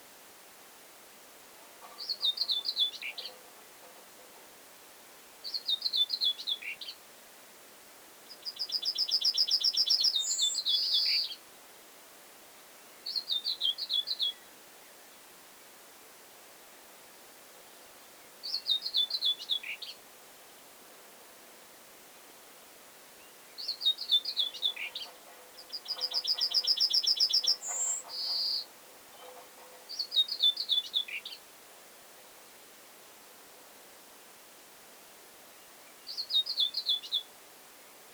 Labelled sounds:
Common Whitethroat (Curruca communis)
- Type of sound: song